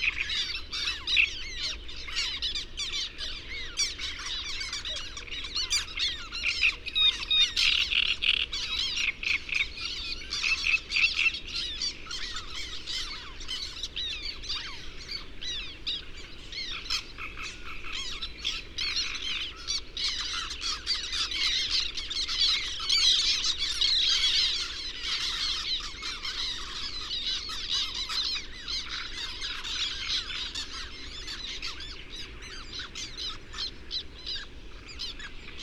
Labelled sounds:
Black Tern (Chlidonias niger)